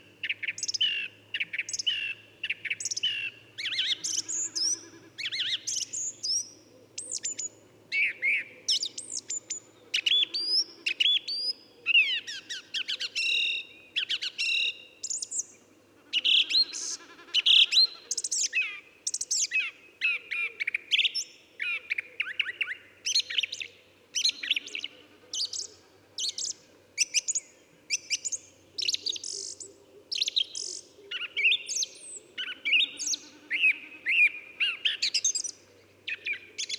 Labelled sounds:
Song Thrush (Turdus philomelos)
- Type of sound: song
- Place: Penderi, Valles pagasts, Latvia
- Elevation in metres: 40
- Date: 2006-04-15 21:25